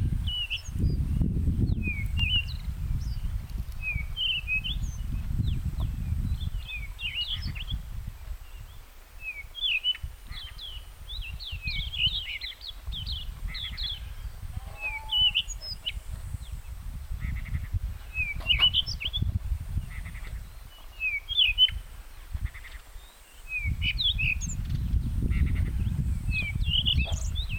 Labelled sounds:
Cape Robin-Chat (Cossypha caffra)
- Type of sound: song